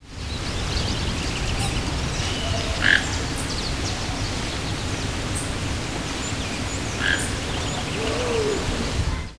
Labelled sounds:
Toco Toucan (Ramphastos toco)
- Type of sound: call
- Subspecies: albogularis
- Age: adult, uncertain
- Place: Floresta Estadual Edmundo Navarro de Andrade (FEENA), Rio Claro, São Paulo, Brazil
- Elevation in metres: 650
- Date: 2019-10-01 09:30